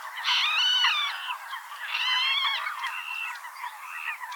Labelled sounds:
Water Rail (Rallus aquaticus)
- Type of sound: alarm call
- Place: Vauvert, Gard, Occitanie, France
- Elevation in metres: 0
- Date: 2017-03-08 06:30
- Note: A bit different from the classical call